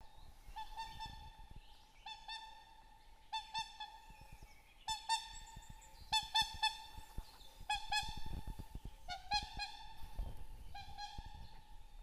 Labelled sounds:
Whooper Swan (Cygnus cygnus)
- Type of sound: flight call
- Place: Gmina Żytno (near Ewina), radomszczański, województwo łódzkie, Poland
- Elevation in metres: 220
- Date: 2019-05-16 21:00